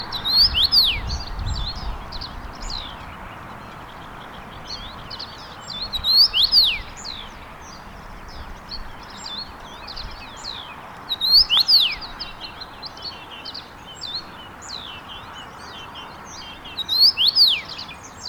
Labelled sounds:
Common Rosefinch (Carpodacus erythrinus)
- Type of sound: song
- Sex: male
- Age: adult
- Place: Gmina Radziechowy-Wieprz (near Wieprz), Powiat żywiecki, Śląskie, Poland
- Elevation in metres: 380
- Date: 2020-05-30 09:30